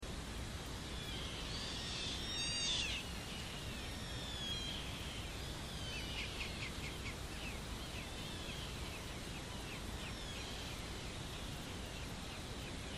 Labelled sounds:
Chimango Caracara (Milvago chimango)
- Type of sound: flight call
- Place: Banhado do Maçarico, Rio Grande, Rio Grande do Sul, Brazil
- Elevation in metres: 9
- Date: 2012-06-02 18:00